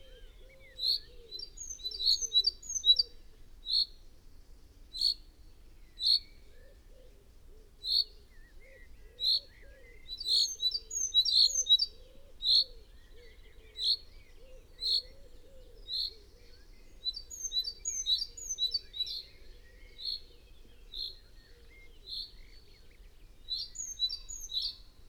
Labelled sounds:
Common Chaffinch (Fringilla coelebs)
- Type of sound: call
- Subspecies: coelebs
- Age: adult
- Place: Ryedale District (near West Lutton), North Yorkshire, England, United Kingdom
- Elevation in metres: 100
- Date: 2022-05-20 07:41